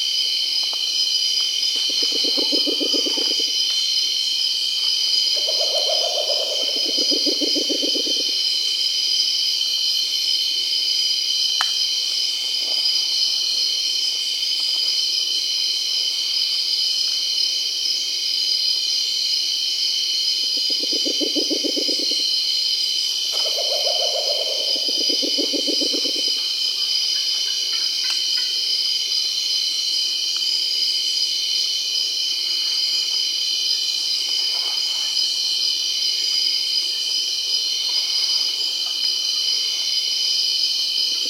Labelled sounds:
Band-bellied Owl (Pulsatrix melanota)